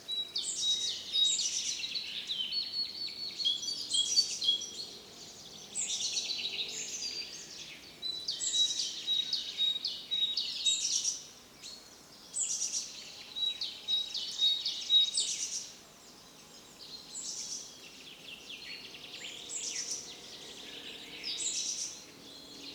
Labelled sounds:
Great Tit (Parus major)
- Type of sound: song